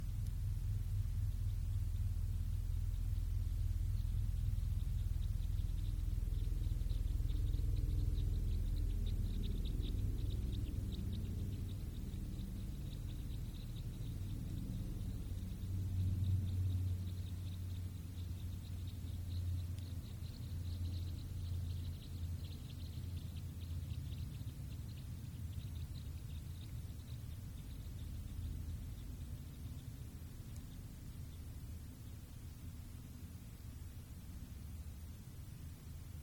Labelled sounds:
Red Crossbill (Loxia curvirostra)
- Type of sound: call, flight call
- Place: Uelzen (near Eimke), Niedersachsen, Germany
- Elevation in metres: 100
- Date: 2021-09-02 06:32